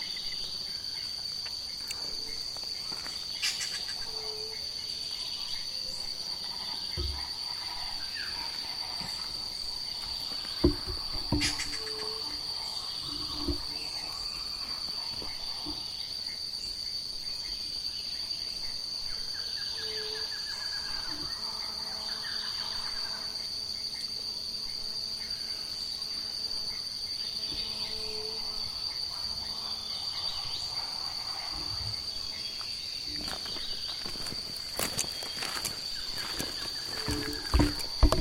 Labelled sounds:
Band-backed Wren (Campylorhynchus zonatus)
- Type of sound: song